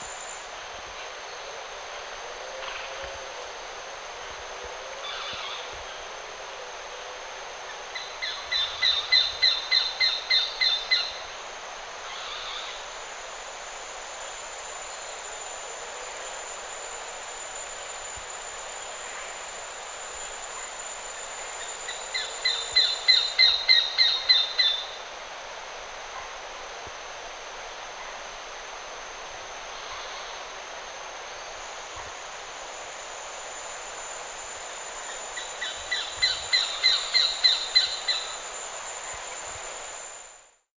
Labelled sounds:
Red-stained Woodpecker (Veniliornis affinis)
- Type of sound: call